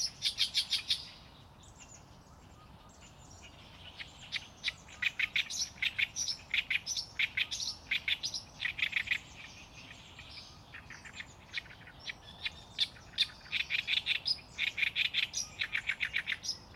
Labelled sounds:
Oriental Reed Warbler (Acrocephalus orientalis)
- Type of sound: song